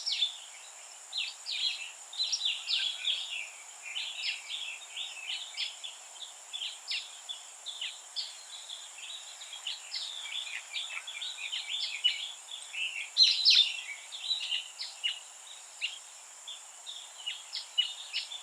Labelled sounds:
Black Bulbul (Hypsipetes leucocephalus)